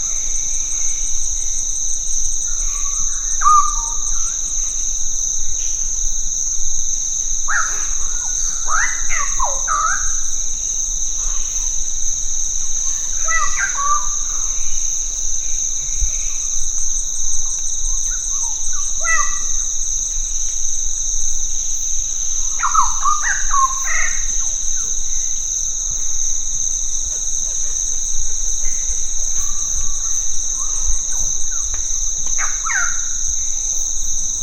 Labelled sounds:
Tagula Butcherbird (Cracticus louisiadensis)
- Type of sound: song